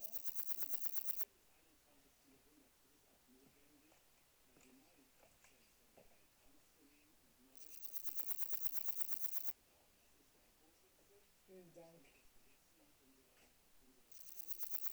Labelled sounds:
Chelmos Greek Bush-cricket (Parnassiana chelmos)
- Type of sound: calling song
- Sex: male
- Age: adult
- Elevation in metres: 2000
- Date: 2011-08-24 22:00
- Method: studio recording
- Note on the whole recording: original filename: PACH1118.wav, original species name: P. c. chelmos, Tier in kleinem Drosophilaglas, Mikro darin